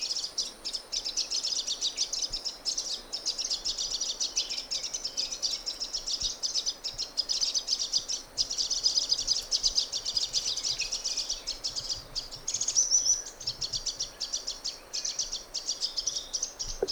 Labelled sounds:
Crimson-backed Sunbird (Leptocoma minima)
- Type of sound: call